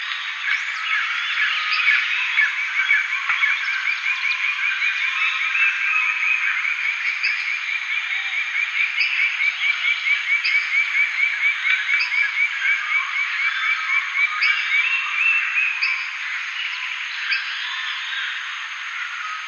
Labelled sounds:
Guianan Puffbird (Notharchus macrorhynchos)
- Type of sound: song
- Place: Matoury, La Levée, French Guiana
- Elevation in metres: 10
- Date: 2017-04-06 17:30